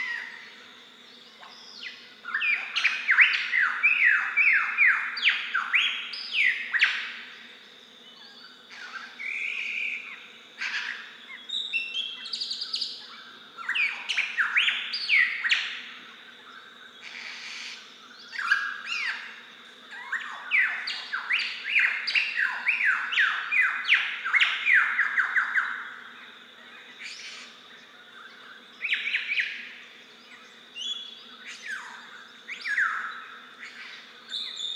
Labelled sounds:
Superb Lyrebird (Menura novaehollandiae)
- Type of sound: song